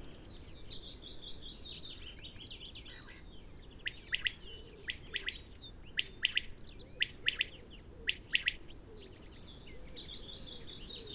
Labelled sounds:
Common Quail (Coturnix coturnix)
- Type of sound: call